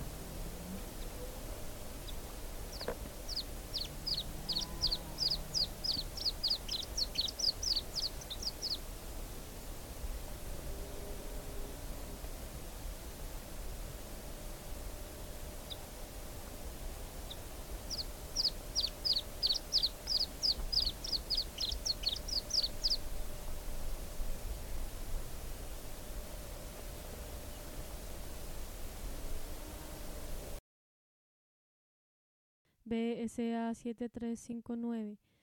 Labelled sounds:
Glossy Flowerpiercer (Diglossa lafresnayii)